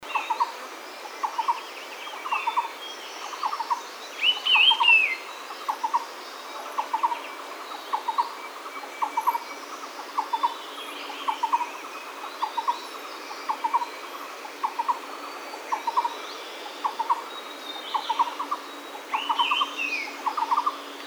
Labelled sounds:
Indochinese Barbet (Psilopogon annamensis)
- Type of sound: song
- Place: Ta Nung Valley Da Lat, Lam Dong, Vietnam
- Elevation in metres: 1250
- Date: 2013-03-07 07:58